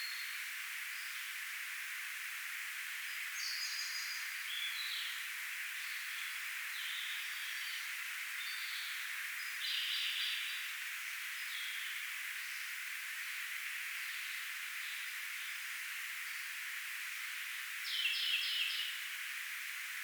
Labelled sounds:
Siberian Blue Robin (Larvivora cyane)
- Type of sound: song